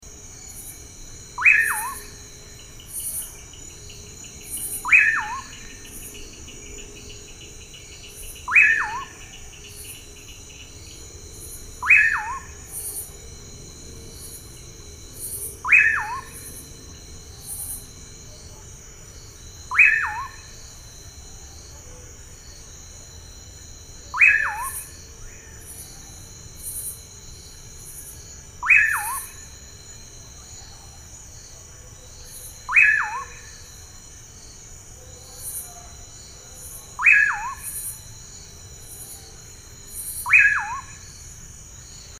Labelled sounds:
Pauraque (Nyctidromus albicollis)
- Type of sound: song
- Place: Reserva Ecológica dos Petroleiros, Tinguá, Nova Iguaçu, RJ, Brazil
- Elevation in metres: 90
- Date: 2011-12-11 23:00
- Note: Attracted to playback